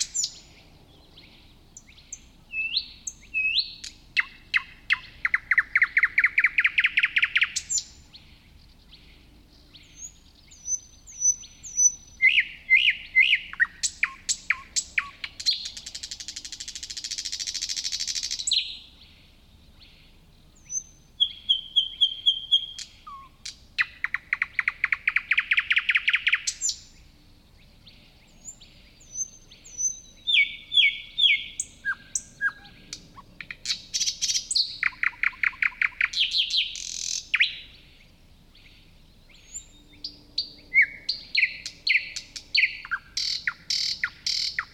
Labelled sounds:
Thrush Nightingale (Luscinia luscinia)
- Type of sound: song